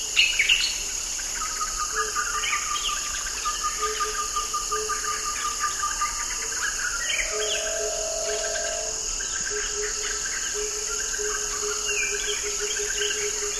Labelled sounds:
Yellow-spotted Barbet (Buccanodon duchaillui)
- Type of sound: song